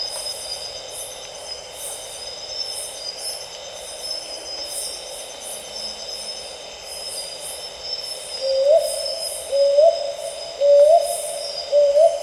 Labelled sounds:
Brown Hawk-Owl (Ninox scutulata)
- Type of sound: song